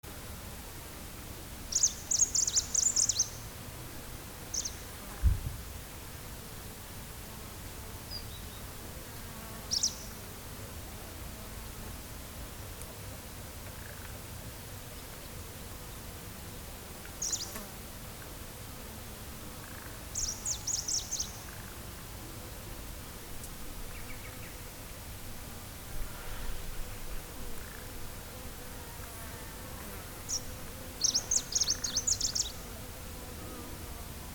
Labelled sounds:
Green Warbler (Phylloscopus nitidus)
- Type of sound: song
- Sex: male
- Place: Abchasia, Pizunda, Georgia
- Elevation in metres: 80
- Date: 2014-08-21 09:30